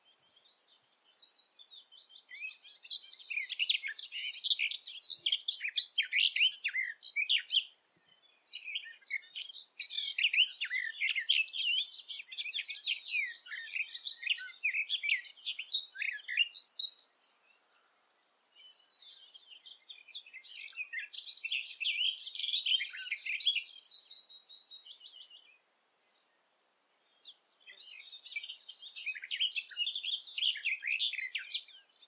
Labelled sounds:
Garden Warbler (Sylvia borin)
- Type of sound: song
- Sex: male
- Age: adult
- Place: Gmina Podegrodzie (near Podegrodzie), nowosądecki, Małopolskie, Poland
- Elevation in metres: 300
- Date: 2022-05-29 13:30